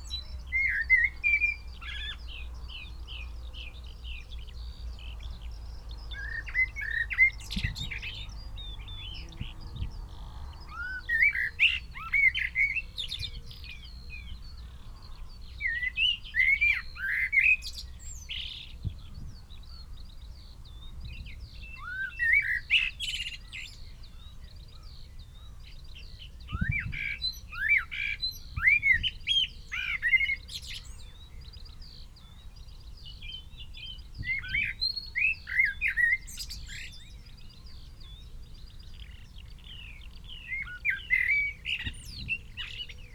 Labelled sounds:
Common Blackbird (Turdus merula)